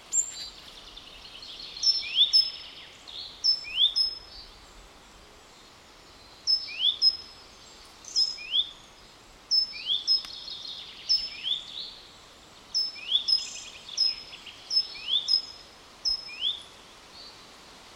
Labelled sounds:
Great Tit (Parus major)
- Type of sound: song